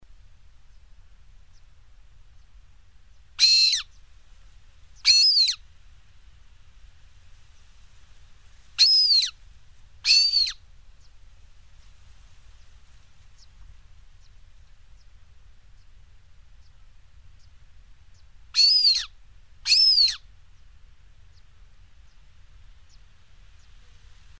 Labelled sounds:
Montagu's Harrier (Circus pygargus)
- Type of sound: call
- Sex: female
- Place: Sierra Norte de Sevilla (near Gerena), Sevilla, Andalucía, Spain
- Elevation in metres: 60
- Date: 2017-04-06